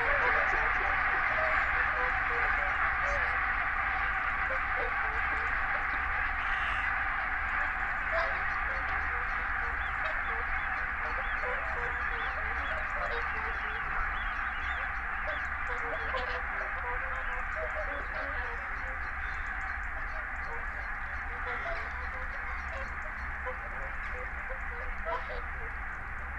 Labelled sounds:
Barnacle Goose (Branta leucopsis)